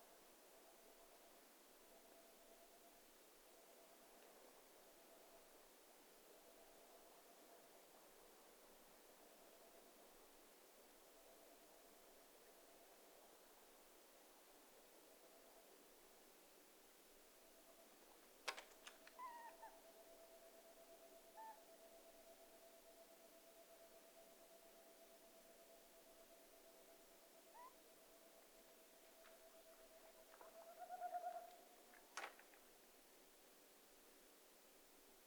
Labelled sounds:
Boreal Owl (Aegolius funereus)